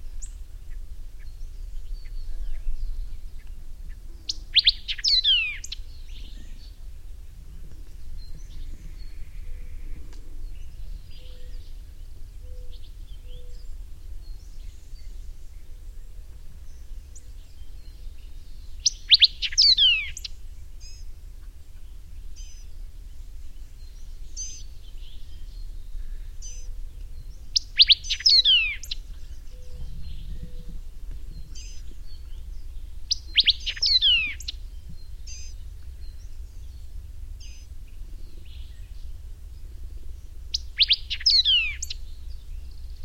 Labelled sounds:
White-eyed Vireo (Vireo griseus)
- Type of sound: song